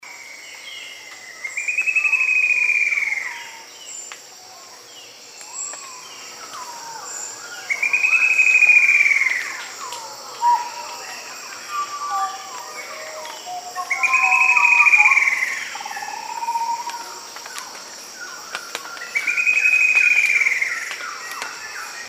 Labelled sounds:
Yellow-billed Kingfisher (Syma torotoro)
- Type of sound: song
- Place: Klasow Valley, Sorong, Papua Barat, Indonesia
- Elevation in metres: 100
- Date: 2016-10-03 08:30